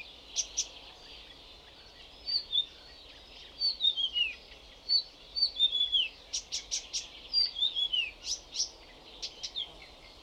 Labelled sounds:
Blyth's Reed Warbler (Acrocephalus dumetorum)
- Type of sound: song